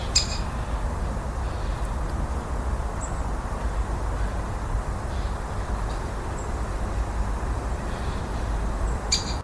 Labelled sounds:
Great Spotted Woodpecker (Dendrocopos major)
- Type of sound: call
- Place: Dommeilplantsoen, near Genneper Parken, Eindhoven, Noord-Brabant, Netherlands
- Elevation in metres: 20
- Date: 2019-11-14 13:05